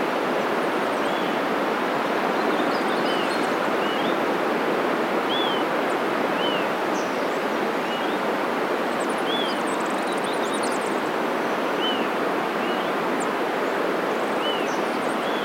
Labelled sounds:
Smoke-colored Pewee (Contopus fumigatus)
- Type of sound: song